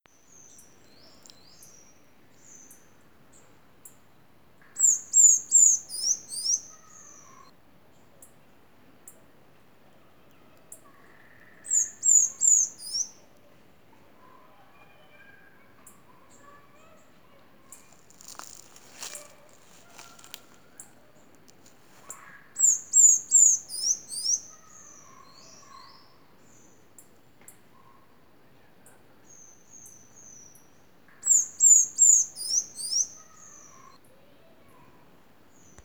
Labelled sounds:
Chestnut-headed Tanager (Thlypopsis pyrrhocoma)
- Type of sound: song
- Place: Complejo Don Rodolfo/Cerro Santa Ana - Misiones, Argentina
- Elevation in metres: 300
- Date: 2017-07-20 12:30
- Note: Dos individuos vocalizando separados 30 metros de distancia aproximadamente entre sí, en un sector de abundante vegetación con predominio de tacuara y vegetación arbustiva en el Complejo Don Rodolfo/Misiones